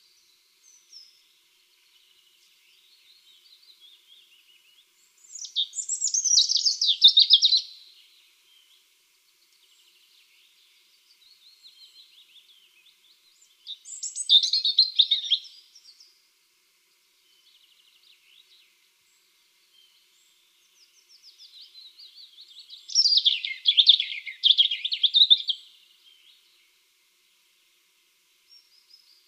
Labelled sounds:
European Robin (Erithacus rubecula)
- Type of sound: Song